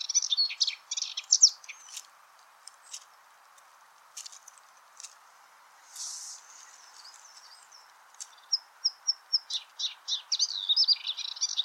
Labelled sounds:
Melodious Warbler (Hippolais polyglotta)
- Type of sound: song